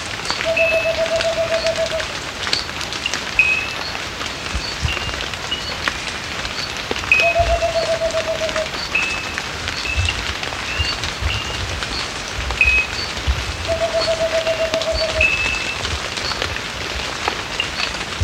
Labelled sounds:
White-throated Screech Owl (Megascops albogularis)
- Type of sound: song